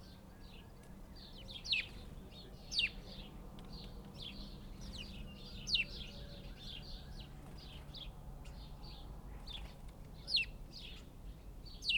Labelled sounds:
House Sparrow (Passer domesticus)
- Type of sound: call